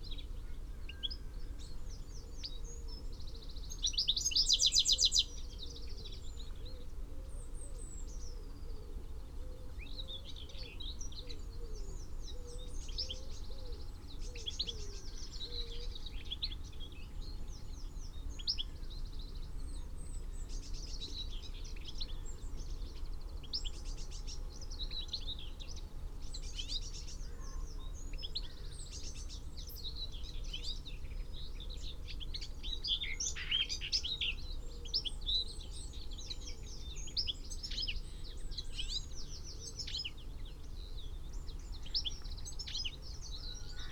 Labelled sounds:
European Goldfinch (Carduelis carduelis)